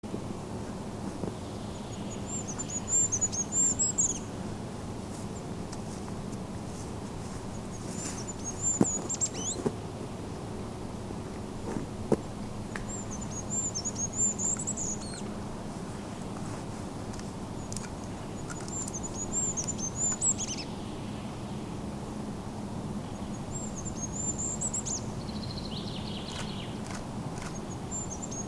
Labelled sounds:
Goldcrest (Regulus regulus)
- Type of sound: call, song
- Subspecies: regulus
- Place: Cheboksary, gorod Cheboksary, Chuvashia, Russian Federation
- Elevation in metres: 180
- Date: 2016-04-08 09:00